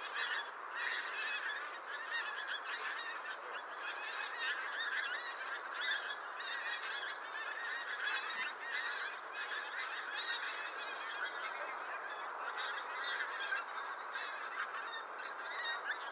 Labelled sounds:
Pink-footed Goose (Anser brachyrhynchus)
- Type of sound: nocturnal flight call